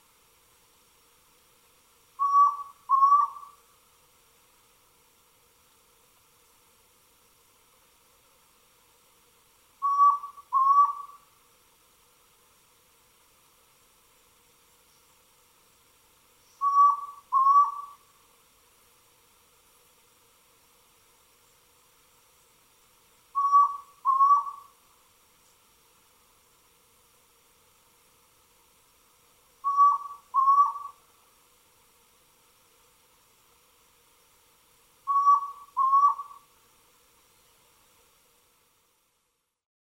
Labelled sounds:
White-throated Antpitta (Grallaria albigula)
- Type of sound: song